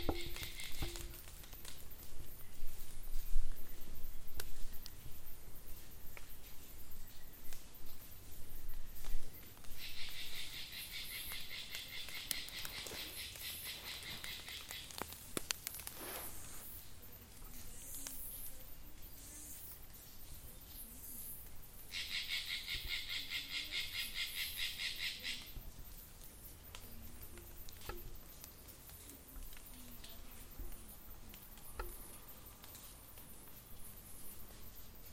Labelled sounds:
Inca Jay (Cyanocorax yncas)
- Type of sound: call
- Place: Santa Rosa de Osos, Antioquia, Colombia
- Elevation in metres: 2800
- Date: 2016-04-15 09:00